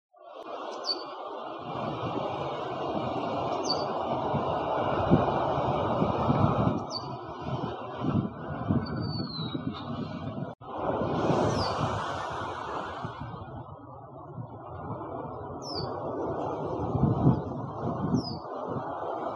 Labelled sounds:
Cape Wagtail (Motacilla capensis)
- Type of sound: call
- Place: Cape Cross Lodge, Skeleton Coast, Namibia
- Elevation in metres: 0
- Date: 2016-06-26 08:00
- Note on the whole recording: An individual at the lodge pecking in the sand and calling.File filtered to reduce the ocean's noise